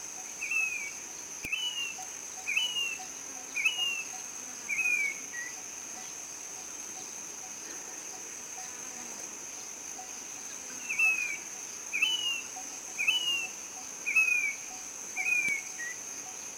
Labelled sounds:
Grey-bellied Cuckoo (Cacomantis passerinus)
- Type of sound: song
- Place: Mongar, Bhutan
- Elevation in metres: 1500
- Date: 2017-06-16 14:00
- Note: Calling around cultivation, interesting couple of notes at the end of the recognised' song